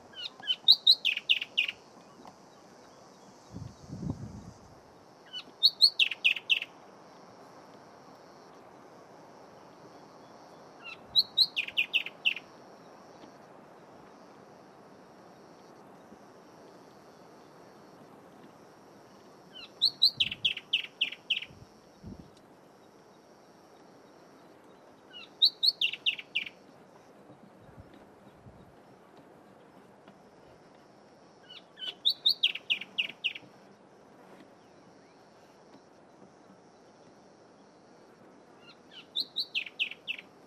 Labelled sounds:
Chestnut-vented Warbler (Curruca subcoerulea)
- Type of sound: song
- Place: Cradock, Stormberg District, Eastern Cape, South Africa
- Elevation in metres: 1100
- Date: 2017-01-28 10:00